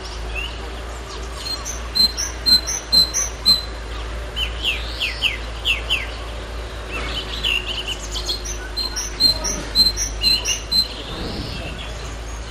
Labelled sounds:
Song Thrush (Turdus philomelos)
- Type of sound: song